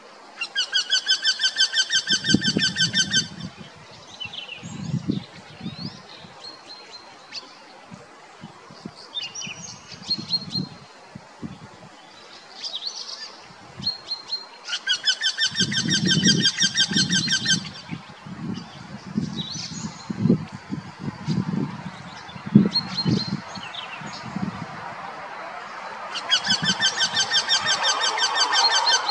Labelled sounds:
Eurasian Wryneck (Jynx torquilla)
- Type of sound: song
- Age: adult
- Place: Kramfors Sandkajen (near Kramfors), Kramfors Municipality, Västernorrlands län, Sweden
- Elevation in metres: 0
- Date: 2021-05-16 18:00